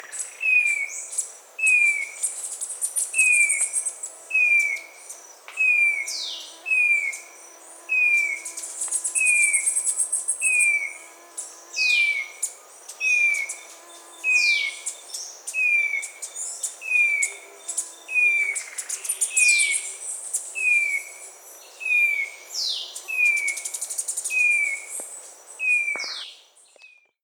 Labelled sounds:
Slaty-capped Shrike-Vireo (Vireolanius leucotis)
- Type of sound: song
- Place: Nuevo Mundo, El Jardin de la sierra, Colombia
- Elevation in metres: 1200
- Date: 2020-12-16 10:00